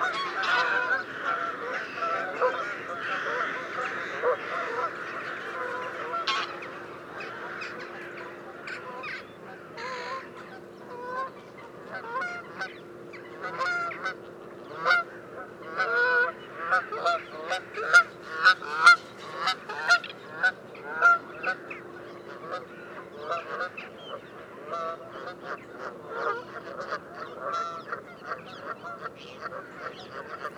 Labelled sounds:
Canada Goose (Branta canadensis)
- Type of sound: call